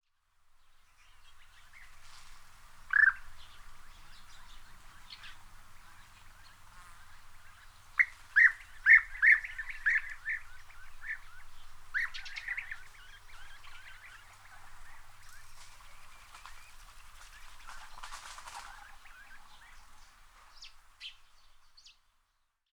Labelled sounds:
European Bee-eater (Merops apiaster)
- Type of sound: begging call, call, flight call
- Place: Vega de Toledo (near El Carpio de Tajo), Toledo, Castile-La Mancha, Spain
- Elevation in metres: 400
- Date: 2021-07-07 12:30